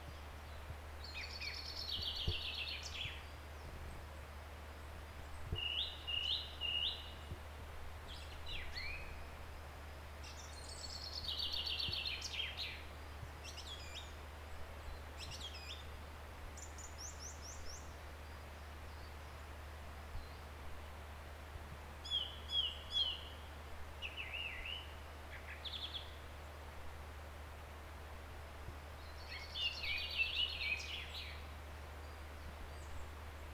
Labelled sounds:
Song Thrush (Turdus philomelos)
- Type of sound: subsong